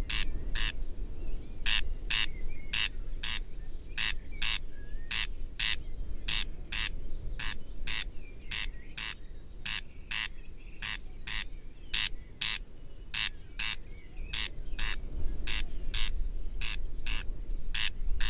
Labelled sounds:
Corn Crake (Crex crex)
- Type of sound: song